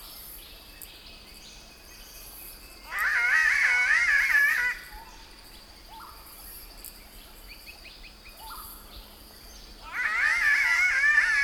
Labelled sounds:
Black-eared Catbird (Ailuroedus melanotis)
- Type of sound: song